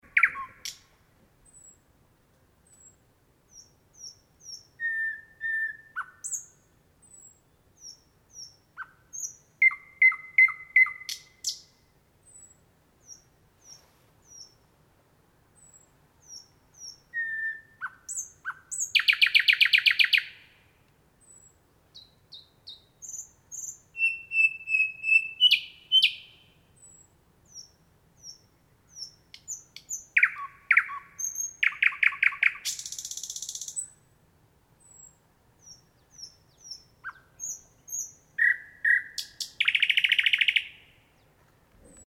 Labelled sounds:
Thrush Nightingale (Luscinia luscinia)
- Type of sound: song
- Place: Biddinghuizen, Dronten, Flevoland, Netherlands
- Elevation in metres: 0
- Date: 2021-05-30 00:30